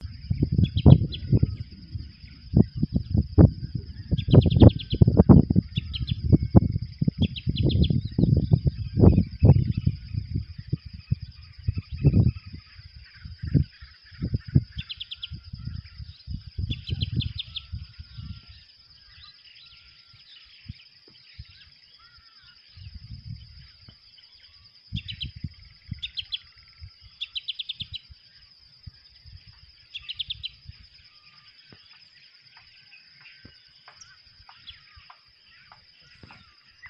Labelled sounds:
Marico Sunbird (Cinnyris mariquensis)
- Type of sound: call
- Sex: male
- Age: adult
- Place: Mandegee farm, oloitoktok, Kenya
- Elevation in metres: 1500
- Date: 2020-11-03 7:52